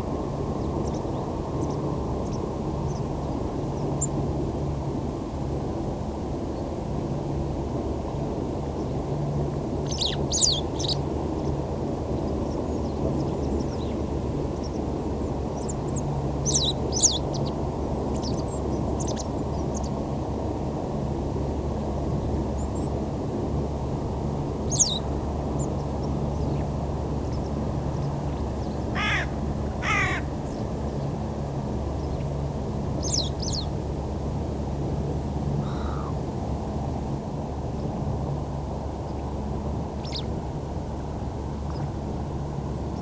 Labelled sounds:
White Wagtail (Motacilla alba)
- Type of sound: autumn singing